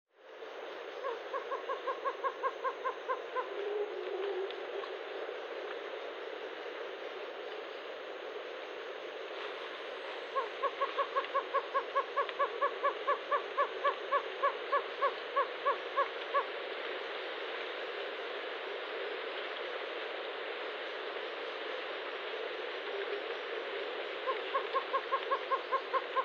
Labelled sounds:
Slaty-tailed Trogon (Trogon massena)
- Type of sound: subsong
- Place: Achiote road, Panama
- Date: 2015-03-06 12:00